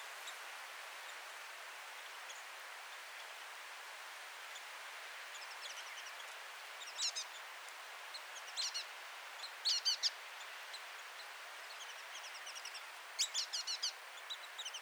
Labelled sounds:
Brown-headed Nuthatch (Sitta pusilla)
- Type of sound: call